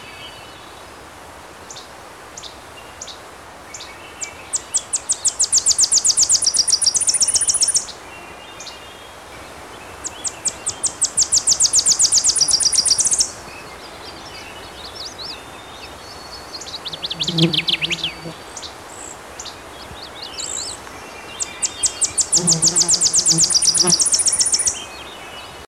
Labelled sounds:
Tennessee Warbler (Leiothlypis peregrina)
- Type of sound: song